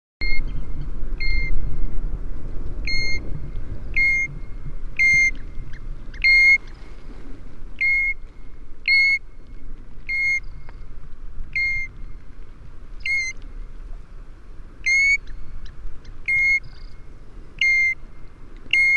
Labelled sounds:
European Golden Plover (Pluvialis apricaria)
- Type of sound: Call
- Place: Steinfjellet, Namsskogan, NordTrøndelag, Norway
- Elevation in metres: 670
- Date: 2009-07-27